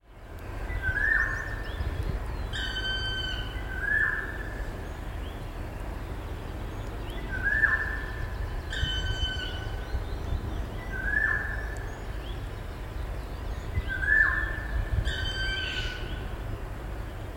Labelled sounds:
Eurasian Golden Oriole (Oriolus oriolus)
- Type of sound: song
- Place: Berlin, Berlin, Germany
- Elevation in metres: 70
- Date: 2010-05-12 00:00
- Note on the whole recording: With black Woodpecker calls